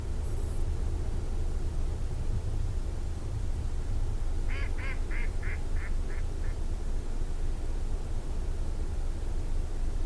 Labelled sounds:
Mallard (Anas platyrhynchos)
- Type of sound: call
- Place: Strandcamping Groede, camping in Zeeland direct aan zee (near Groede), Sluis, Zeeland, Netherlands
- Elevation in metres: 0
- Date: 2020-10-17 01:21
- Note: De opname is niet aangepast. Biotoop bestaat uit velden omzoomd door struiken en bomen om beschutting te bieden, omgeven door: oevers en rietmoerassen, zoet open water, schorren, slikken, duinlandschap en zeekust